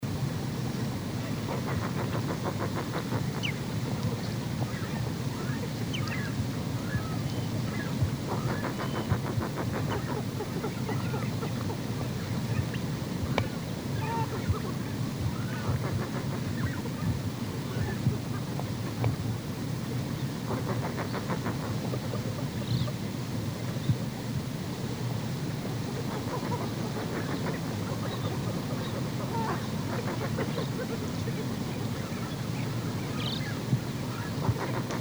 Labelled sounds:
Roseate Spoonbill (Platalea ajaja)
- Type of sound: call on ground
- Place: Buenos Aires: Gral Lavalle, Argentina
- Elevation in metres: 1
- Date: 1984-02-24